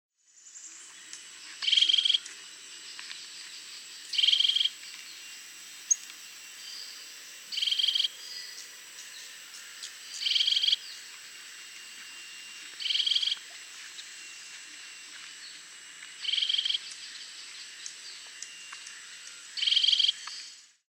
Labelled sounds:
Fulvous-vented Euphonia (Euphonia fulvicrissa)
- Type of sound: call
- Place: Achiote road, Panama
- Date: 2015-03-07 07:00